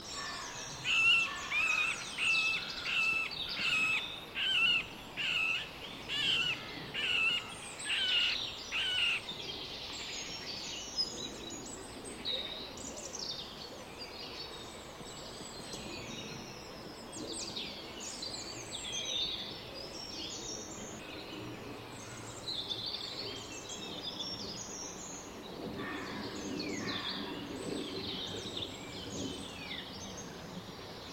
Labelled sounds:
Middle Spotted Woodpecker (Dendrocoptes medius)
- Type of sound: song
- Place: Ligugé, Vienne, Nouvelle-Aquitaine, France
- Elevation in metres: 110
- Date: 2018-03-10 07:30
- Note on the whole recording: In a park surrounded by woods